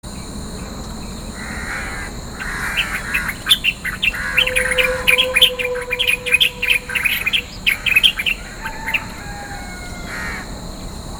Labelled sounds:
White-browed Bulbul (Pycnonotus luteolus)
- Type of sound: song
- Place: Bardez (near Calangute), North Goa, Goa, India
- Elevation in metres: 10
- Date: 2014-11-29 06:00